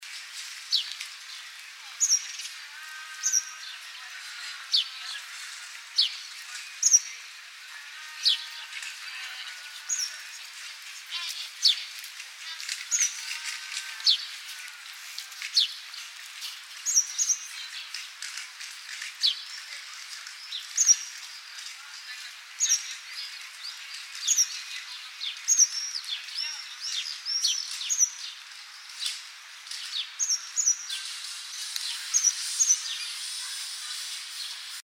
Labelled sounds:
House Sparrow (Passer domesticus)
- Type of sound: aberrant, call
- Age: juvenile
- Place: Limasol, Limasol, Cyprus
- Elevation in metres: 0
- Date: 2022-04-20 12:30
- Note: normal call and highier of House Sparrow. Highier propably juvenile or aberrant